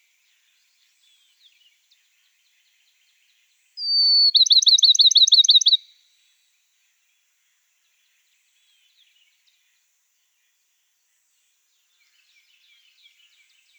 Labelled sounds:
Bachman's Sparrow (Peucaea aestivalis)
- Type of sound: song